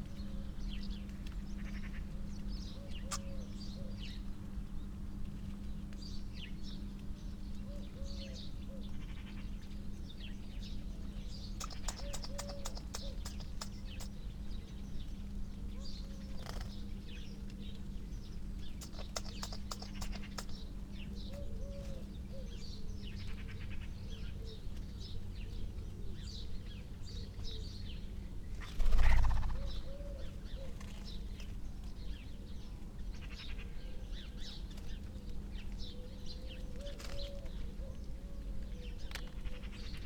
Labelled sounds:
Common Starling (Sturnus vulgaris)